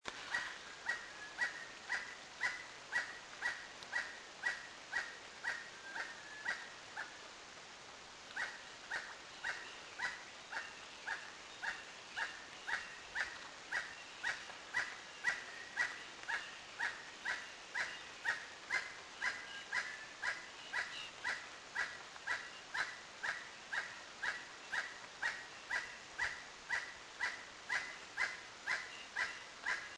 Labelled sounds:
Black-throated Toucanet (Aulacorhynchus atrogularis)
- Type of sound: song
- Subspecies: cyanolaemus
- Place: Bosque Berlín, Bagua Grande, Utcubamba, Amazonas Region, Peru
- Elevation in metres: 2500
- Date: 2008-07-29 09:30